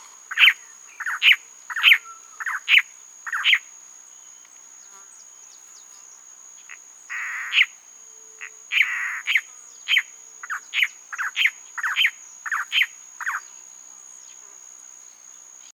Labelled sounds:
Mato Grosso Antbird (Cercomacra melanaria)